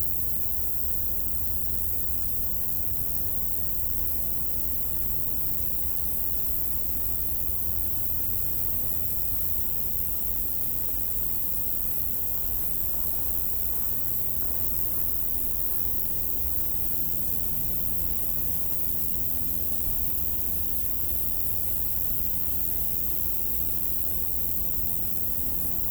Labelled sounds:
Roesel’s Bush-cricket (Roeseliana roeselii)
- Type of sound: calling song